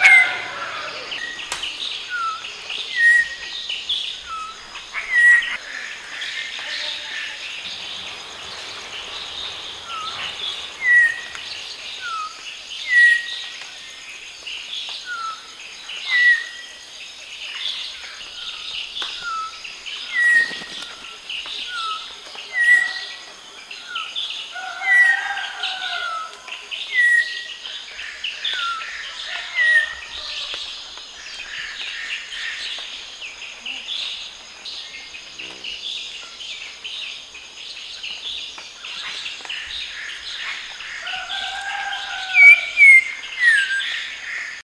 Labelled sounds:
White-headed Vanga (Artamella viridis)
- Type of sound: song